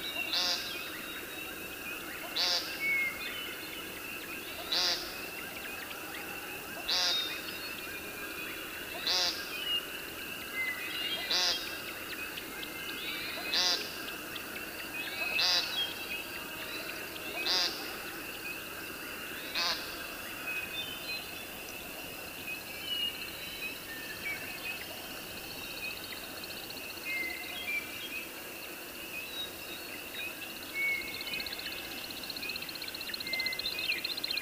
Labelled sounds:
American Woodcock (Scolopax minor)